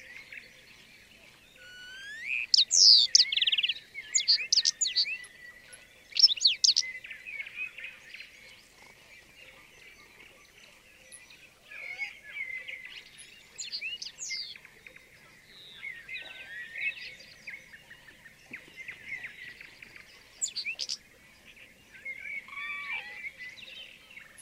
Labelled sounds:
Whinchat (Saxicola rubetra)